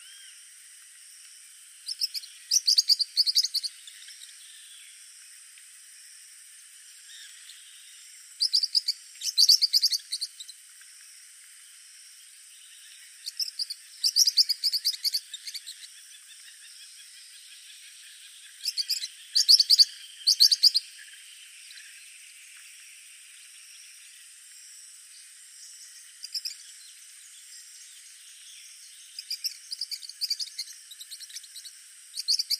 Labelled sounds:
Cobalt-rumped Parrotlet (Forpus xanthopterygius)
- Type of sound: call
- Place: Reserva Ecológica de Guapi Açu (REGUA), RJ, Brazil
- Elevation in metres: 30
- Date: 2015-10-04 09:00